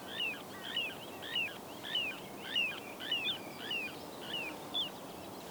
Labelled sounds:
Little Ringed Plover (Charadrius dubius)
- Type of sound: call
- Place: Leusden, Leusden, Utrecht, Netherlands
- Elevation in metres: 10
- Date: 2020-04-18 10:20